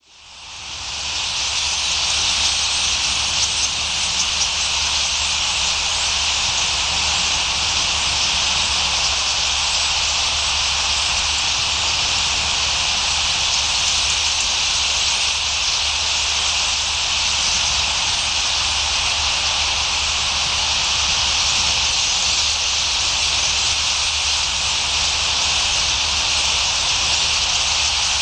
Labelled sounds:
Common Starling (Sturnus vulgaris)
- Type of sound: call
- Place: Corigliano-Rossano, Province of Cosenza, Calabria, Italy
- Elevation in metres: 0
- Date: 2023-11-16 16:47
- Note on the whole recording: A few thousand individuals at sunset